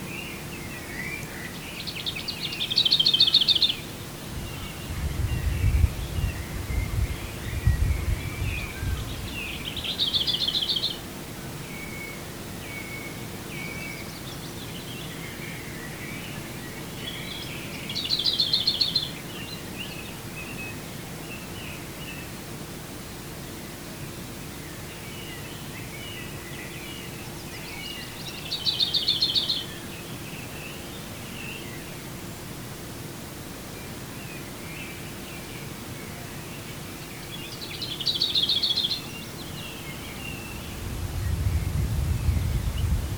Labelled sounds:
Lesser Whitethroat (Curruca curruca)
- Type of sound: song